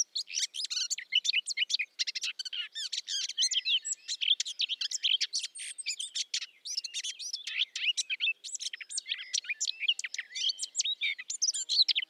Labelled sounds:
Eurasian Blackcap (Sylvia atricapilla)